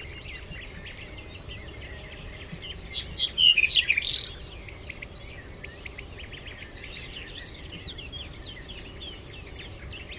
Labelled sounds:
Black-headed Bunting (Emberiza melanocephala)
- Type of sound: song